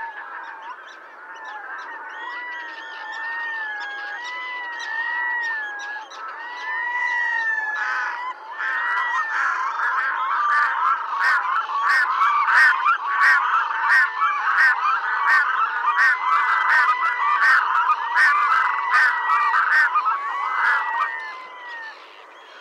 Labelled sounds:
Red-throated Loon (Gavia stellata)